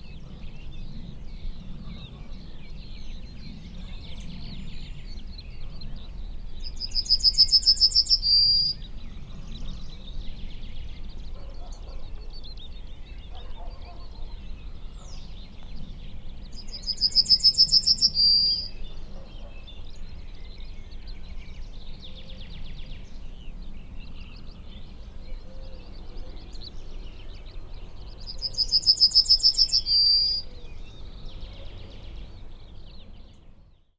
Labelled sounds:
Yellowhammer (Emberiza citrinella)
- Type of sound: song